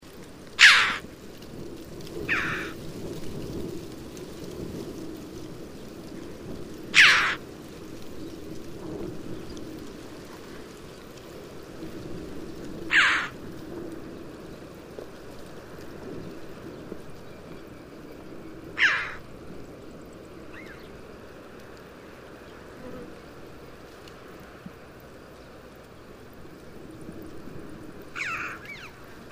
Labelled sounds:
Red-billed Chough (Pyrrhocorax pyrrhocorax)
- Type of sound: call
- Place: Castelldans, Les Garrigues, Catalunya, Spain
- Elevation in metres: 360
- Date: 2020-07-26 11:30